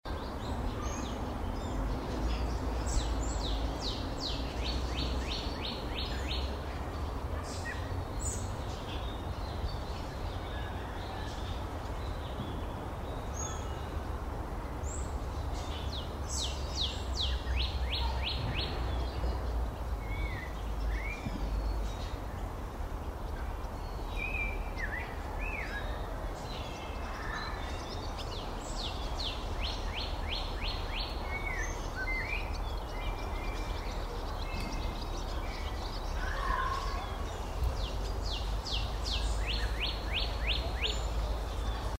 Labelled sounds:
Northern Cardinal (Cardinalis cardinalis)
- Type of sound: song
- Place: Parque Los Colomos, Guadalajara, Jalisco, Mexico
- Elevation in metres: 1600
- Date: 2015-07-25 13:30